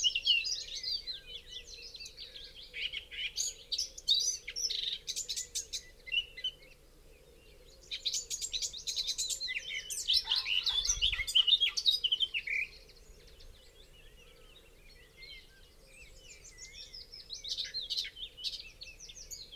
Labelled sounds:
Eurasian Blackcap (Sylvia atricapilla)
- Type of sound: song